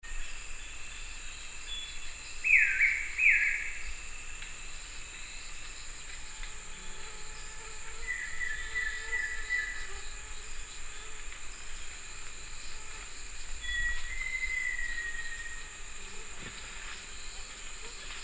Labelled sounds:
Lawrence's Thrush (Turdus lawrencii)
- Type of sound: call, song
- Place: Explorer's Inn Tambopata, Madre de Dios, Peru
- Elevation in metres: 220
- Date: 2010-12-31 16:30